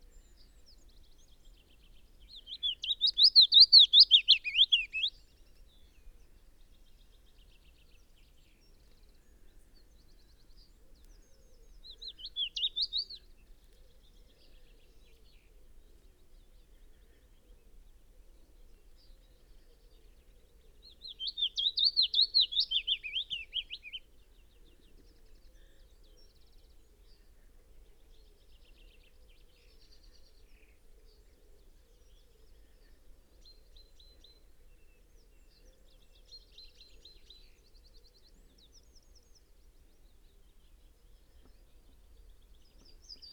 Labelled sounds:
Willow Warbler (Phylloscopus trochilus)
- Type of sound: song